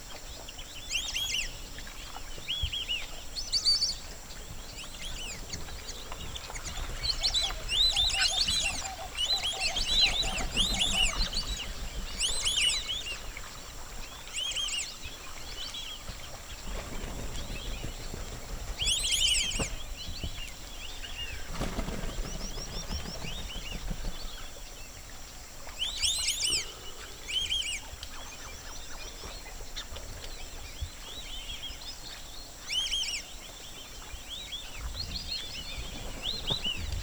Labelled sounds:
White-faced Whistling Duck (Dendrocygna viduata)
- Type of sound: call
- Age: adult
- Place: Machtour, Zakouma, Salamat, Chad
- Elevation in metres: 420
- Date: 2024-02-05 17:30